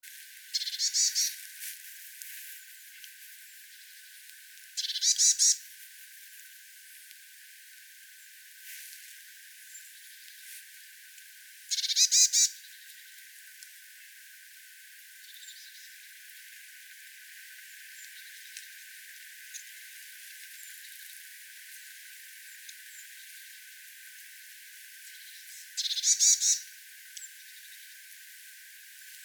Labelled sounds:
Eurasian Blue Tit (Cyanistes caeruleus)
- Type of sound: call, imitation
- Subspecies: orientalis
- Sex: male
- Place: Cheboksary, gorod Cheboksary, Республика Чувашская - Чувашия, Russian Federation
- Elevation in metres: 190
- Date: 2014-03-25 16:00